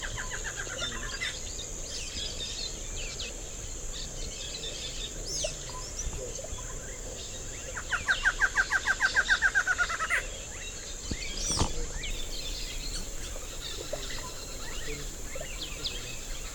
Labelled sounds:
Barred Antshrike (Thamnophilus doliatus)
- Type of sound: song
- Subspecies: radiatus
- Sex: male
- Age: adult
- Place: Camilo Torres, Leticia, Amazonas, Colombia
- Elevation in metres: 80
- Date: 2018-08-10 16:00
- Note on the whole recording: El ave fue encontrada perchada en un arbusto de Guayabillo, en el área inundable de la Quebrada Yaguarcaca, detrás del Colegio Camilo Torres; zona rural de la ciudad de Leticia, Amazonas